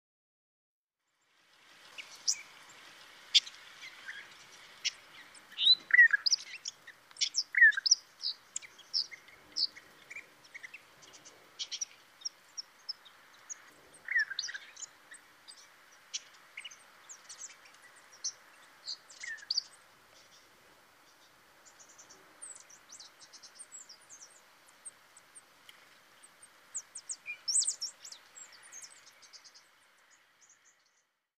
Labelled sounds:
Redthroat (Pyrrholaemus brunneus)
- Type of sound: call, song
- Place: Monkey Mia, Shark Bay, Australia
- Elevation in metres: 20
- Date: 2012-05-14 09:58
- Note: Two birds hopping through dense cover, singing and calling.Telinga Pro 7 Dat Mic, Sound Devices 702